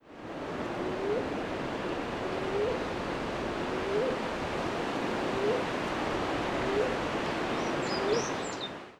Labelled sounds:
Malagasy Turtle Dove (Nesoenas picturatus)
- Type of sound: song
- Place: Forêt de Mare Longue, Saint-Philippe, Reunion Island, France
- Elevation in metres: 220
- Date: 2017-09-27 14:00
- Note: Low-pass filtered (1000Hz, 6db)